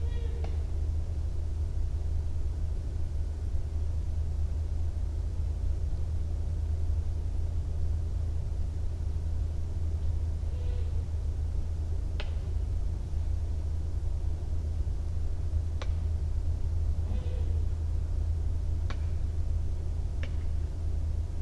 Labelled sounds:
Long-eared Owl (Asio otus)
- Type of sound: song